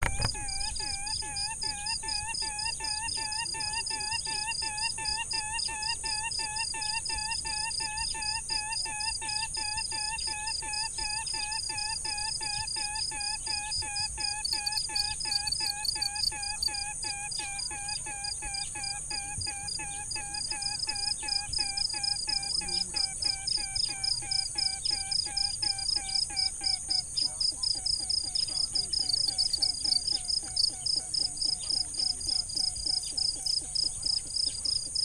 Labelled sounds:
Red-chested Flufftail (Sarothrura rufa)
- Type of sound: song
- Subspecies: bonapartii
- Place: Marais littoraux de Koba, Guinea
- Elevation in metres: 0
- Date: 2022-11-13 08:00